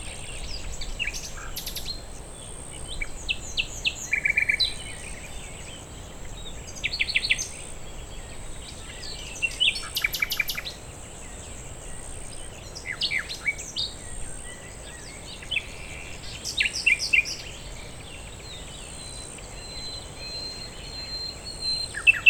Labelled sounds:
Common Nightingale (Luscinia megarhynchos)
- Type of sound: song